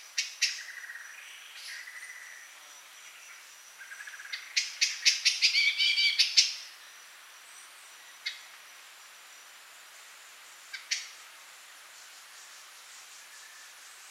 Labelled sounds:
Red-crowned Ant Tanager (Habia rubica)